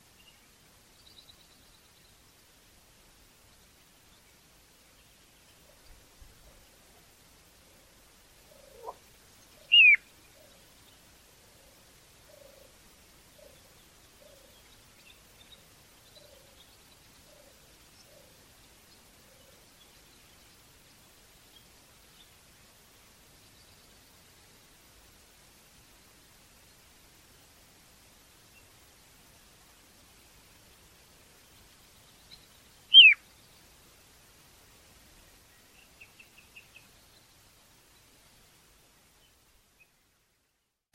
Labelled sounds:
Little Ringed Plover (Charadrius dubius)